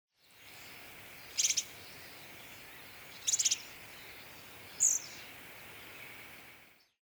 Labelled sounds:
Mexican Chickadee (Poecile sclateri)
- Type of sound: call
- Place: Road 42D, Chiricahua Mountains, Arizona, United States
- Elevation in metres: 2400
- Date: 2012-08-10 06:56